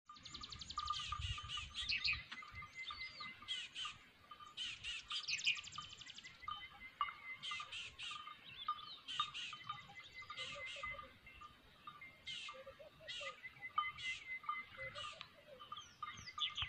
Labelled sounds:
Rattling Cisticola (Cisticola chiniana)
- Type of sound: call
- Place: Mandegee farm, oloitoktok, Kenya
- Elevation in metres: 1500
- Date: 2020-12-06 11:25